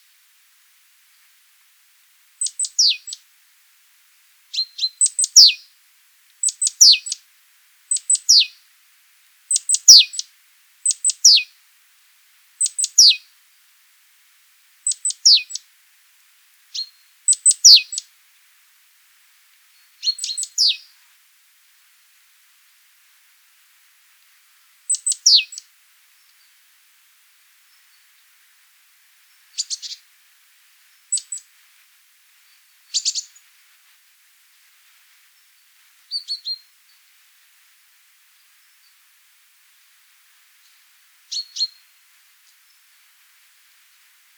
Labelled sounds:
Great Tit (Parus major)